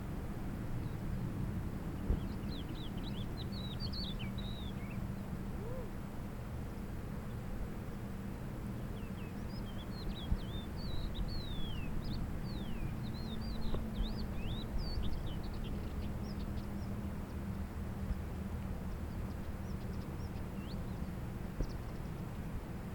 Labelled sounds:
Crested Lark (Galerida cristata)
- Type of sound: song
- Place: Besh Barmag, Azerbaijan
- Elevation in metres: -10
- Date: 2018-09-23 10:00